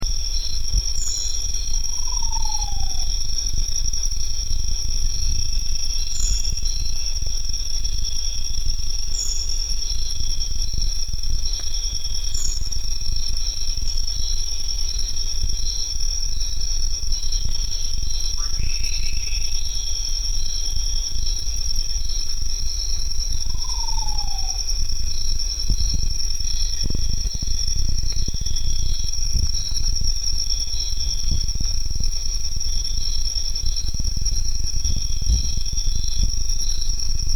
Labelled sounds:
Choco Screech Owl (Megascops centralis)
- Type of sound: song
- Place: Milpe, Pichincha, Ecuador
- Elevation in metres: 1000
- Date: 2005-11-25 18:25
- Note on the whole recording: After playback. Also called Chocó Screech-Owl